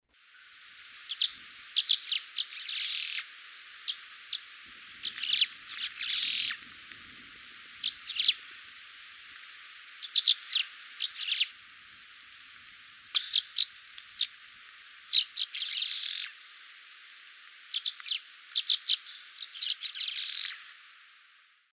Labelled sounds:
Brown-bellied Swallow (Orochelidon murina)
- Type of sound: call, song
- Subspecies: murina
- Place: Cotopaxi: Laguna de Limpiopungo, Ecuador
- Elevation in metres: 3850
- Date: 1999-05-10
- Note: Moore et al. 2013: Bird Sounds of Ecuador DVD From perch (similar song is given in flight)